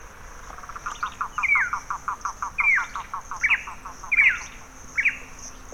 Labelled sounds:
Dark-billed Cuckoo (Coccyzus melacoryphus)
- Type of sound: song
- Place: Lagoa Grande area, Pernambuco, Brazil
- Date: 2004-01-27 17:30
- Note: ID certainty 100%. (Archiv. tape 303 side A track 16 seq. D)